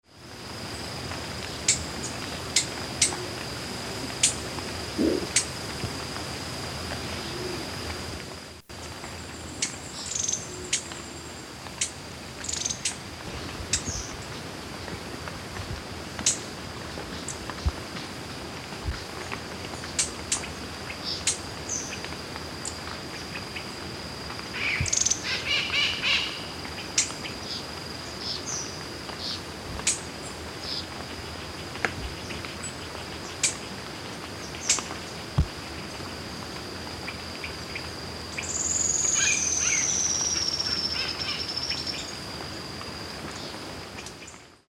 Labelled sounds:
Stripe-crowned Spinetail (Cranioleuca pyrrhophia)
- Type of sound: call
- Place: Jujuy: PN Calilegua, Argentina
- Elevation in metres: 1500
- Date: 2000-01-30 18:30